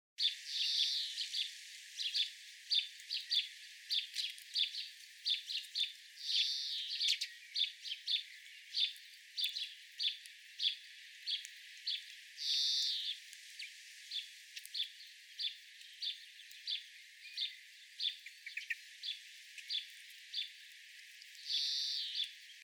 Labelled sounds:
European Greenfinch (Chloris chloris)
- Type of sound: call
- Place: Gedser, Danmarksgade, Denmark
- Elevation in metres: 8
- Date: 2017-05-01 10:06